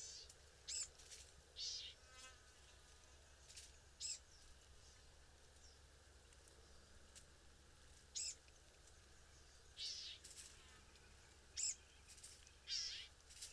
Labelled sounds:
Blue-grey Gnatcatcher (Polioptila caerulea)